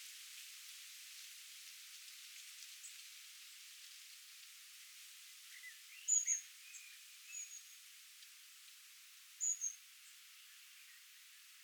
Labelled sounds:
Long-tailed Tit (Aegithalos caudatus)
- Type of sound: call